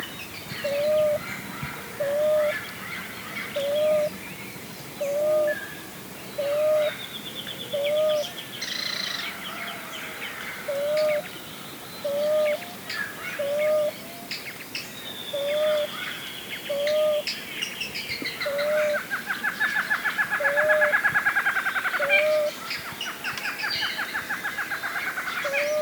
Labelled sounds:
Common Ground Dove (Columbina passerina)
- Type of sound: song
- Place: Mana Dulce, Cundinamarca, Colombia
- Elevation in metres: 380
- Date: 2020-03-05 09:30